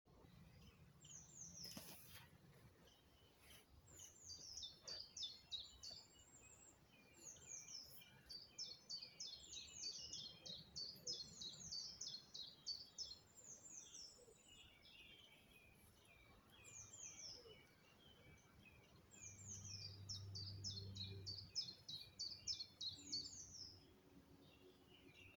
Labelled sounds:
Common Chiffchaff (Phylloscopus collybita)
- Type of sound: song
- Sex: male
- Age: adult
- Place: Arrondissement de Chartres (near Lèves), Eure-et-Loir, Centre-Val de Loire, France
- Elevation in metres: 130
- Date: 2021-04-07 16:20